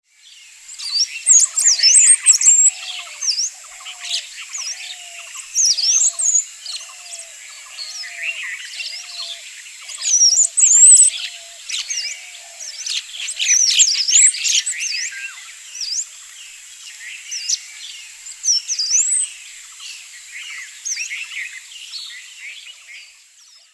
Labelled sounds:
Yellow-browed Warbler (Phylloscopus inornatus)
- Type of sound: song
- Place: Kaziranga National Park, Assam, India
- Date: 2007-04-03